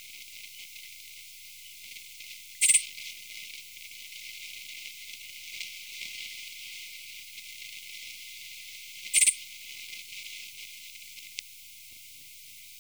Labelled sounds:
Promeca sumatrana
- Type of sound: calling song